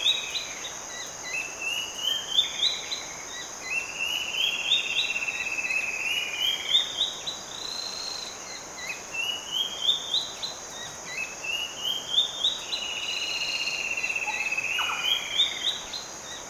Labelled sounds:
Grey-throated Leaftosser (Sclerurus albigularis)
- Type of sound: song